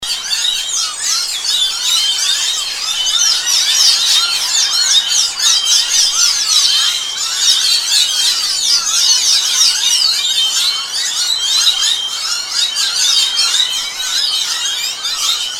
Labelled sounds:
Carib Grackle (Quiscalus lugubris)
- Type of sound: call
- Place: Grenadines, St Vincent & Grenadines
- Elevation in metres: 10
- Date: 2017-02-20 17:38